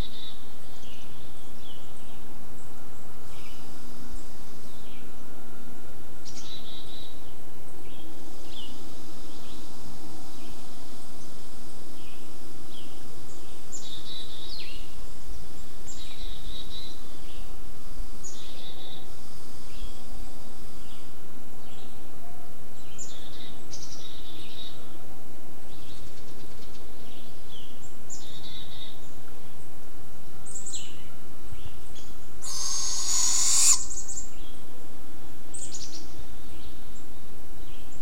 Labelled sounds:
Barred Owl (Strix varia)